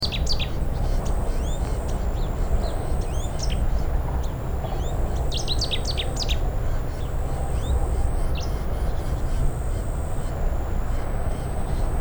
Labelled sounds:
Cetti's Warbler (Cettia cetti)
- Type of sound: song
- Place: Montenero di bisaccia (near Marina di Montenero), Provincia di Campobasso, Molise, Italy
- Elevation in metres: 0
- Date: 2018-08-18 08:00